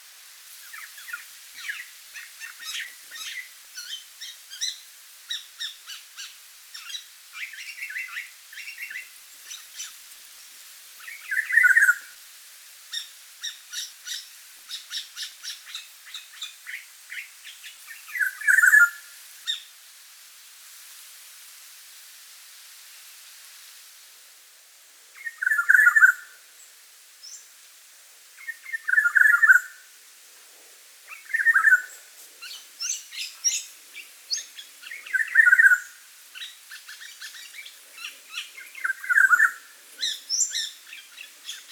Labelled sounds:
Olive-backed Oriole (Oriolus sagittatus)
- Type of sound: imitation, song, subsong
- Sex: male
- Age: adult
- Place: Royal National Park, New South Wales, Australia
- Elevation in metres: 30
- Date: 2019-11-24 10:00
- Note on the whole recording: Mimicry of Black-faced Cuckooshrike, Australian King Parrot, Grey Butcherbird, Rufous Whistler, Sacred Kingfisher plus others